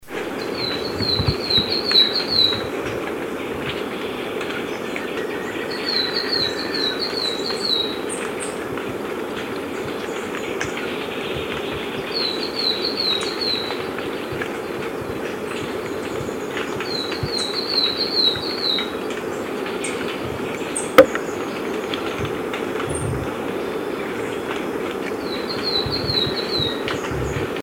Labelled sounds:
Olivaceous Greenlet (Hylophilus olivaceus)
- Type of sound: song
- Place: Morona-Santiago: between Macas and General Proaño, Ecuador
- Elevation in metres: 1200
- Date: 1997-03-16 07:00